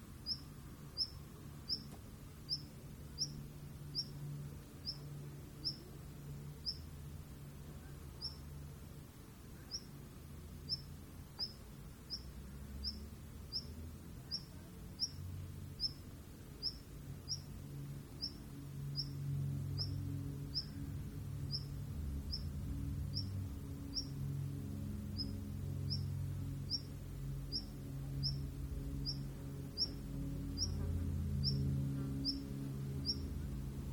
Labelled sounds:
Black Redstart (Phoenicurus ochruros)
- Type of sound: call